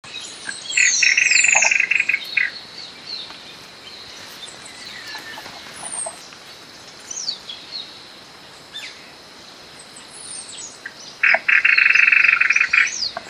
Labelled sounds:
Ochre-faced Tody-Flycatcher (Poecilotriccus plumbeiceps)
- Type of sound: song
- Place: Trilha dos Tucanos, Tapirai, São Paulo, Brazil
- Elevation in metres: 750
- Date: 2018-09-08 8:18